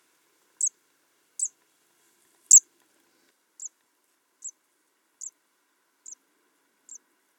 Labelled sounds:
Zitting Cisticola (Cisticola juncidis)
- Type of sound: song
- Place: Arles, Bouches-du-Rhône, Provence-Alpes-Côte d'Azur, France
- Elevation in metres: 0
- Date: 2021-05-20 10:30